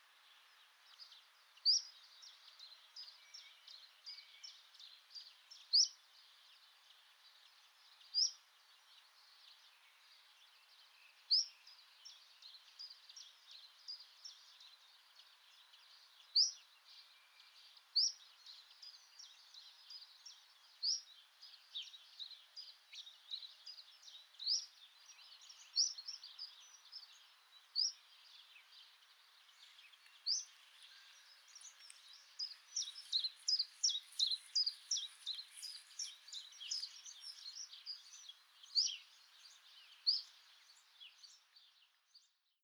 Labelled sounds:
Common Chiffchaff (Phylloscopus collybita)
- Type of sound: call